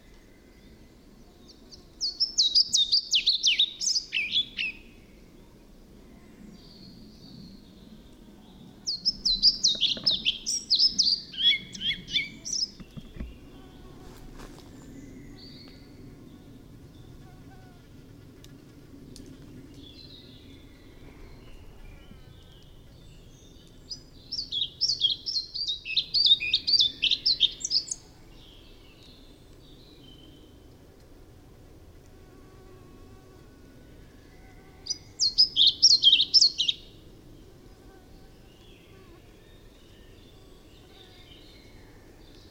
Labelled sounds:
European Pied Flycatcher (Ficedula hypoleuca)
- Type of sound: song